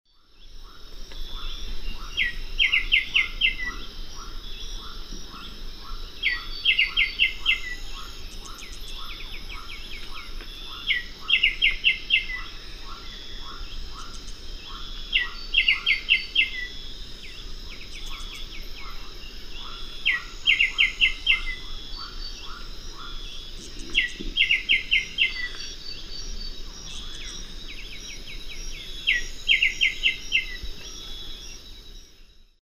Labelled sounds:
White-winged Becard (Pachyramphus polychopterus)
- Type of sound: song
- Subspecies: tenebrosus
- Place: Napo: Río Hollín 17 road km NE Archidona, Ecuador
- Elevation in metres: 750